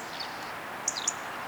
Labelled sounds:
Eurasian Skylark (Alauda arvensis)
- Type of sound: flight call
- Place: Vila Nova de Cacela (near Tavira), Vila Real de Santo António, Faro, Portugal
- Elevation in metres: 0
- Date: 2019-10-27 07:31